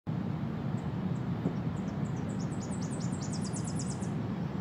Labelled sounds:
Tennessee Warbler (Leiothlypis peregrina)
- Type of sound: song
- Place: Barton Nature Area (near Ann Arbor), Washtenaw County, Michigan, United States
- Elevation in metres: 240
- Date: 2019-05-16 08:00
- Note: Low to the ground, in brushy area near a river. I am thinking Tennessee Warbler, or possibly a waterthrush?